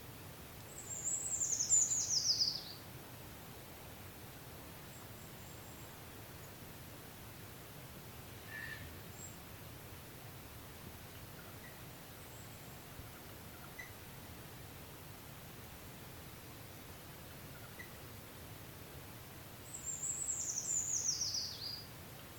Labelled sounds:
Eurasian Treecreeper (Certhia familiaris)
- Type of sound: song
- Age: adult
- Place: Lammi, Hämeenlinna, Tavastia Proper, Finland
- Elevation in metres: 140
- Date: 2018-03-31 10:00
- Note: I was originally trying to record the sounds of the jay in the background of this recording, but the treecreeper sang fortunately just beside. Recorded in a small patch of older growth pine/spruce forest at the Lammi Biological Station